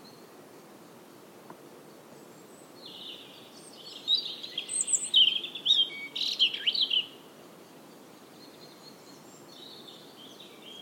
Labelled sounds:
European Robin (Erithacus rubecula)
- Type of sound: song